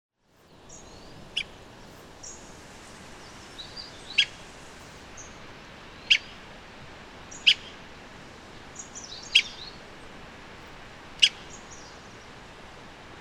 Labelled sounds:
Scaly-bellied Woodpecker (Picus squamatus)
- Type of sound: call
- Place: Sau Kharak, Uttarakhand, India
- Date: 2019-07-10 10:01